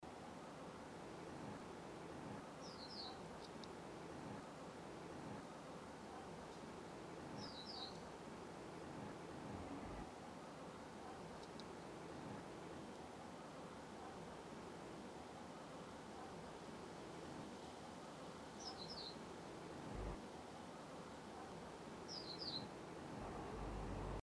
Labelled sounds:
Grey-crowned Yellowthroat (Geothlypis poliocephala)
- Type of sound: call
- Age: adult
- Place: Alto Barrantes, Calle Varela, San Ramón, Provincia de Alajuela, Costa Rica
- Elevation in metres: 1200
- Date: 2020-02-26 09:30